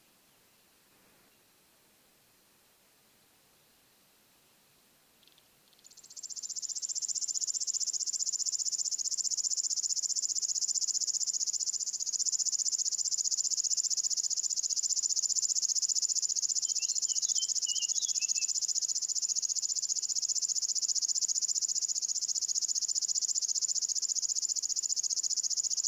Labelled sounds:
River Warbler (Locustella fluviatilis)
- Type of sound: song